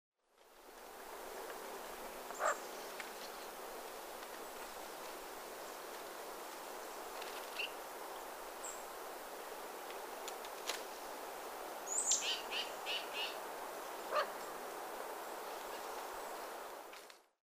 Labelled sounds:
Bufflehead (Bucephala albeola)
- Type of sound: call
- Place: Valley Forge National Historic Park (near Phoenixville), Montgomery, Pennsylvania, United States
- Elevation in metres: 20
- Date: 2014-01-28 02:30
- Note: female/imm male